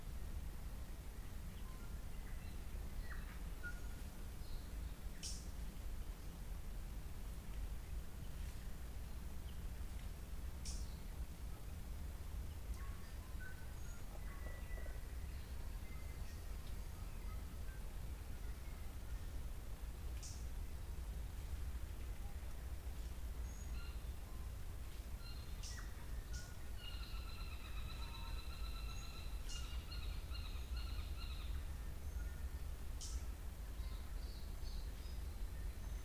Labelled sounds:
Stitchbird (Notiomystis cincta)
- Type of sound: call
- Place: Rotokare Scenic Reserve (near Rawhitiroa), South Taranaki District, Taranaki, New Zealand
- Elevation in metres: 190
- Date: 2017-05-02 16:45